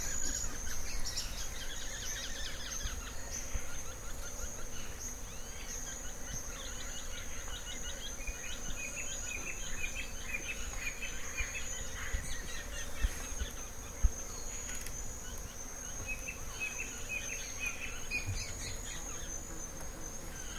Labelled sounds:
Klages's Antwren (Myrmotherula klagesi)
- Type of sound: song
- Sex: male
- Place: Caracaraí, Caracaraí, Roraima, Brazil
- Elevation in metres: 40
- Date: 2015-07-16 07:30
- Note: on river Island in the Rio Branco